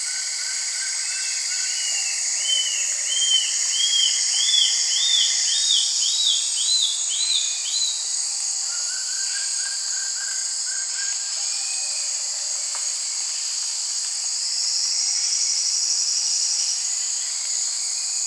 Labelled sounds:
Grey Antwren (Myrmotherula menetriesii)
- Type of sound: song
- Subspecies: pallida
- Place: Sani Lodge, Sucumbíos, Ecuador
- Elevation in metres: 240
- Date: 2019-06-28 08:00